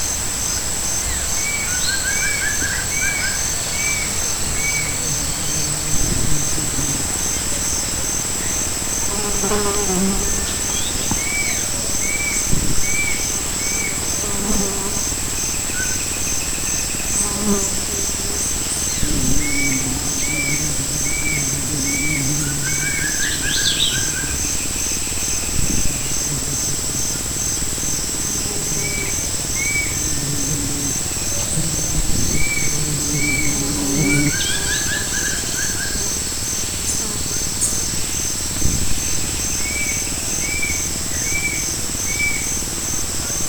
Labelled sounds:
Sclater's Antwren (Myrmotherula sclateri)
- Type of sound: song
- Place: CICRA, PE, Peru
- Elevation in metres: 350
- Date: 2007-10-04 08:40
- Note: track T1386. Habitat: Carrizo/Terra firme. Weather: humid, cloudy/smoky. Perch height: 12m. Distance to observer: 10m. Id-ed by: Voice. Sex of main vocalizer: ?. Number vocalizing: 1